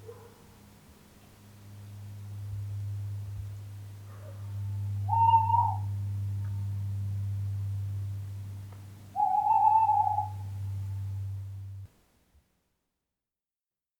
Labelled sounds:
Tawny Owl (Strix aluco)
- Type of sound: call